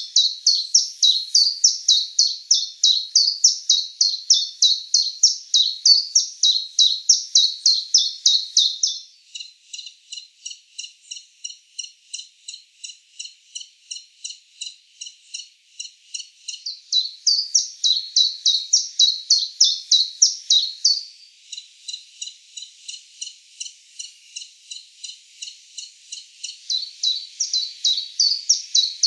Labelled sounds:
Common Chiffchaff (Phylloscopus collybita)
- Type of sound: song